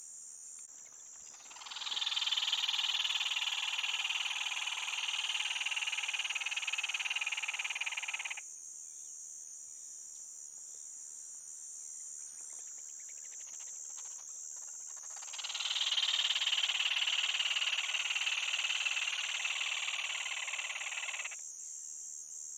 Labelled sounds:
White-throated Crake (Laterallus albigularis)
- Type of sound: song
- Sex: male
- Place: San Carlos, Alajuela Province, Costa Rica
- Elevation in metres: 50
- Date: 2018-11-29 15:00
- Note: Unedited recording. ME66 + H5N